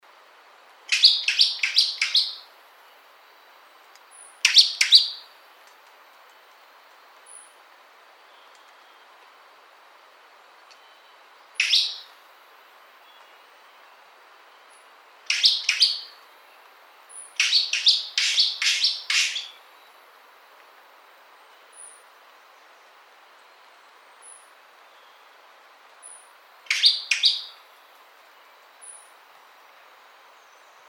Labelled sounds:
Beautiful Jay (Cyanolyca pulchra)
- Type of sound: song
- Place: RNA Las Tangaras, Choco, Colombia
- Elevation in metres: 1800
- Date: 2013-03-25